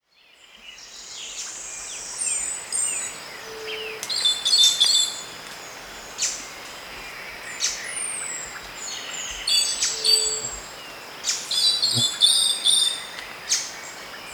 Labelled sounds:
Blacksmith Thrush (Turdus subalaris)
- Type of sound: song
- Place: Reserva Guaraní, Misiones, Argentina
- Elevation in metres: 460
- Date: 2018-10-14 08:00